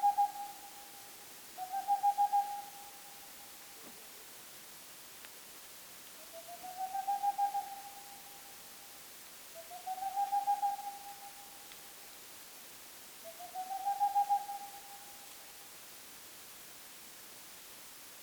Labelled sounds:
Boreal Owl (Aegolius funereus)